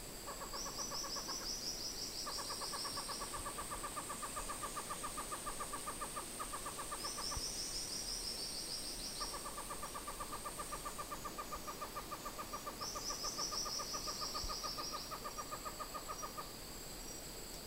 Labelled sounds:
Slaty-tailed Trogon (Trogon massena)